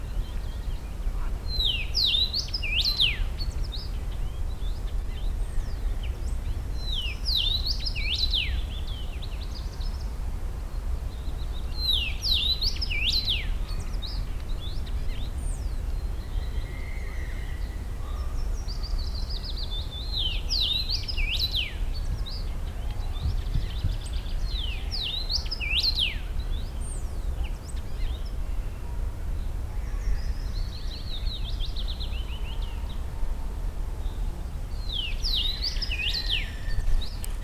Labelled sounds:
Common Rosefinch (Carpodacus erythrinus)
- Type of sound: song
- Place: Palangos miesto savivaldybė (near Palanga), Palangos miesto savivaldybė, Klaipėda County, Lithuania
- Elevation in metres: 0
- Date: 2014-06-05 17:02
- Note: Dunes behind beach. Planted conifer woodland with some other bushes and tress mixed mainly in undergrowth. Had some red on breast, male?